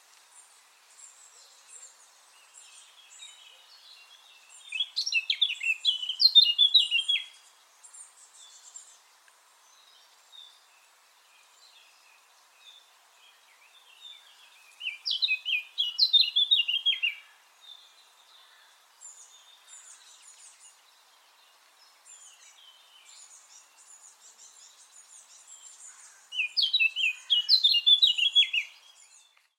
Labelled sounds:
Eurasian Blackcap (Sylvia atricapilla)
- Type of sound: song